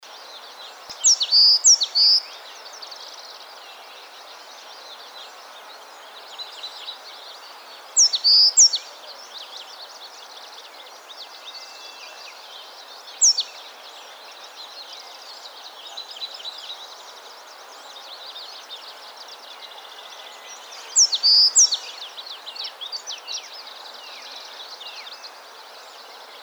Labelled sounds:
Yellow-bellied Tit (Pardaliparus venustulus)
- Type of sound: song
- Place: Lama Monastery, nr Wolong, Sichuan, China
- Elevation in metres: 2200
- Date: 2014-06-04 17:52